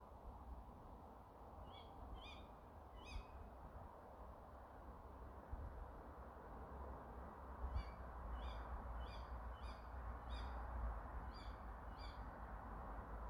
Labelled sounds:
Tawny Owl (Strix aluco)
- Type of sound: call
- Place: Furulund, Partille Municipality, Västra Götalands län, Sweden
- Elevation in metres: 120
- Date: 2021-09-08 21:30